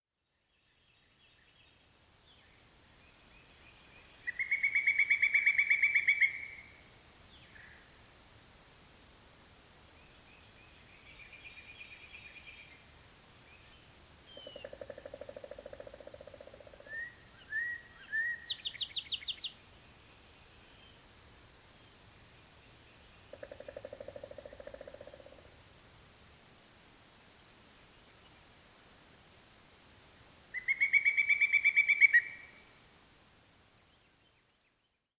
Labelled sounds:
Pileated Woodpecker (Dryocopus pileatus)
- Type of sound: call
- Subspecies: pileatus
- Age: adult
- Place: Skidaway Island, Chatham County, GA USA, United States
- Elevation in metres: 0
- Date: 2020-06-11 06:30
- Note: Unseen. Recording made wit AudioMoth ARU. Final call sequence from 12 June at the same location and time